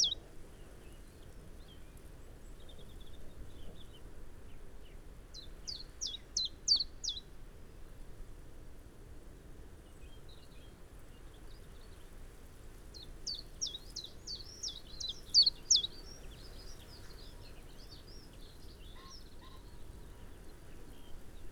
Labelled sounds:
Common Chiffchaff (Phylloscopus collybita)
- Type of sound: song